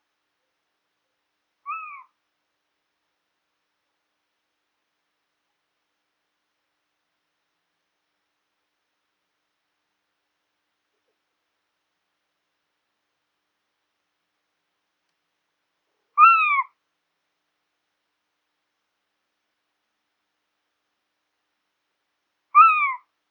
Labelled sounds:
Little Owl (Athene noctua)
- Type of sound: call